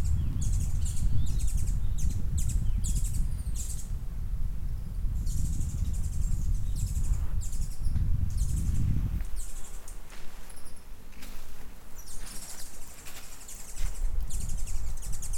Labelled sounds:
Mangrove Hummingbird (Amazilia boucardi)
- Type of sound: song